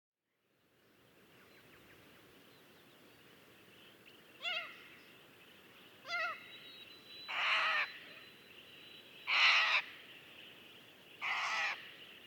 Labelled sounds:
Little Corella (Cacatua sanguinea)
- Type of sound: call
- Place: Sturt NP, Olive Downs area, New South Wales, Australia
- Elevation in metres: 190
- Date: 2020-08-27 07:00